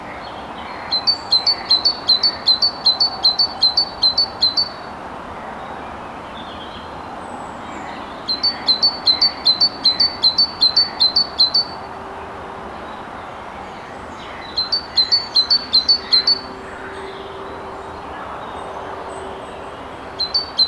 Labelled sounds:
Great Tit (Parus major)
- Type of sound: song
- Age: adult
- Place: Arrondissement de Digne-les-Bains (near Les Mées), Alpes-de-Haute-Provence, Provence-Alpes-Côte d'Azur, France
- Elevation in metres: 380
- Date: 2024-04-15 10:00